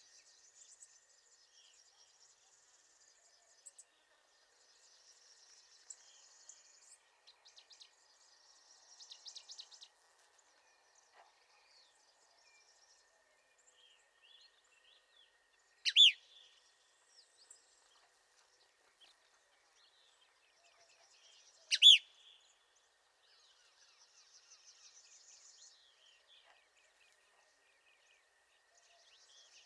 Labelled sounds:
Cassin's Kingbird (Tyrannus vociferans)
- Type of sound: call